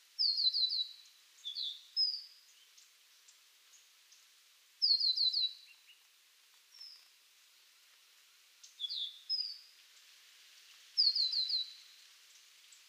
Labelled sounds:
West Mexican Euphonia (Euphonia godmani)
- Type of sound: call